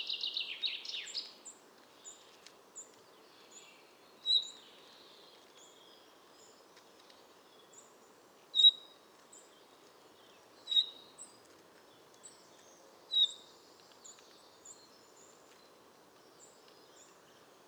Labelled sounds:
Common Chaffinch (Fringilla coelebs)
- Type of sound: song